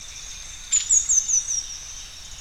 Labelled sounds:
Pin-tailed Manakin (Ilicura militaris)
- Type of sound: song
- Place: Boa Nova humid area, Bahia, Brazil
- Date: 2004-02-06 06:30
- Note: ID certainty 100%. (Archiv. tape 308 side B track 23 seq. C)